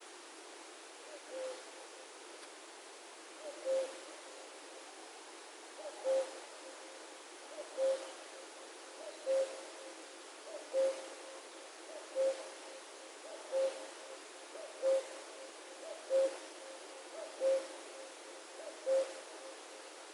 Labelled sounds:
Common Cuckoo (Cuculus canorus)
- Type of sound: song
- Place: East of awo-Senioren Haunstetten - near Augsburg, Germany
- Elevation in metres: 500
- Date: 2015-06-11 17:00